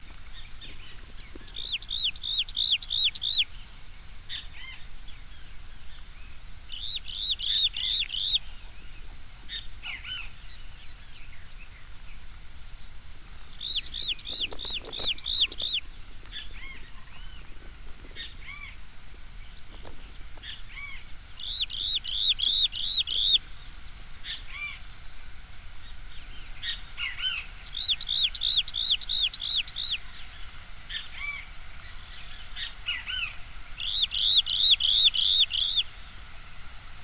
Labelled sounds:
Rock Wren (Salpinctes obsoletus)
- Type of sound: song
- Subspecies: neglectus
- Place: Teotitlan, Oaxaca 1500 -, Mexico
- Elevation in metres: 1600
- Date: 2001-03-21 11:00